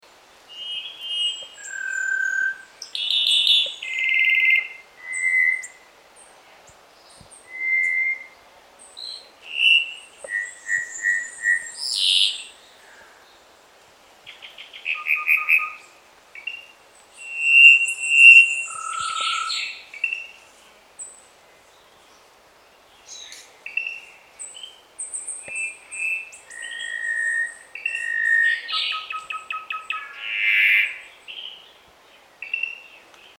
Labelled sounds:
Cuban Solitaire (Myadestes elisabeth)
- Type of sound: song
- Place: La Guira NP, Pinar del Río, Cuba
- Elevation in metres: 280
- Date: 2015-04-08